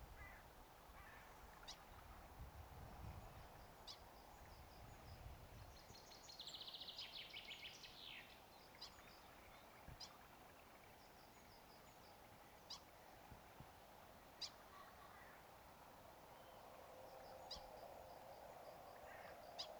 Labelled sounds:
Common Starling (Sturnus vulgaris)
- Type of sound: call, song
- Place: Devínske jazero, Malacky District, Bratislava Region, Slovakia
- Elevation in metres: 140
- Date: 2023-04-10 18:30